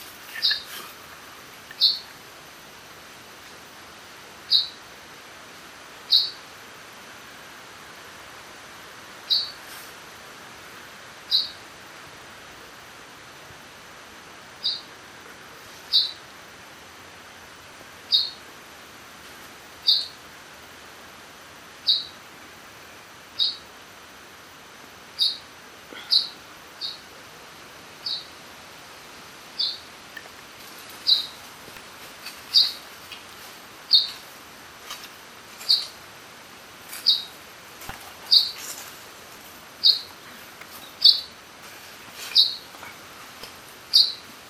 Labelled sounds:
Red Tanager (Piranga flava)